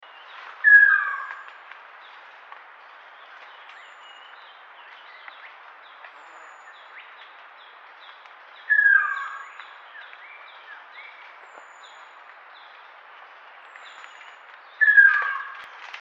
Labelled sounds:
Red-breasted Coua (Coua serriana)
- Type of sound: call
- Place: Toamasina Province; Andasibe-Mantadia National Park, Mantadia, Madagascar
- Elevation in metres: 950
- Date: 2010-11-19 6:26